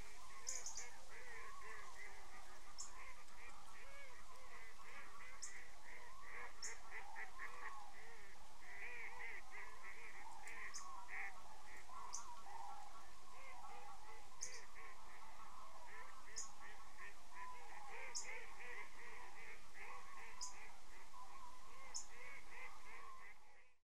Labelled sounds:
European Robin (Erithacus rubecula)